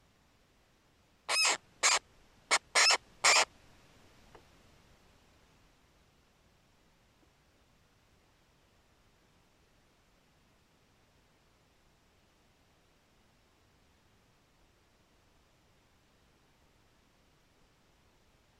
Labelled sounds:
Elliot's Storm Petrel (Oceanites gracilis)
- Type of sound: song